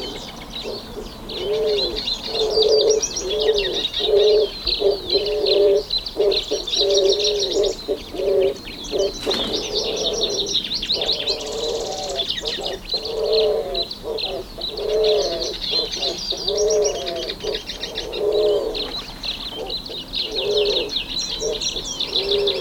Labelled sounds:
Spot-winged Pigeon (Patagioenas maculosa)
- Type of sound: song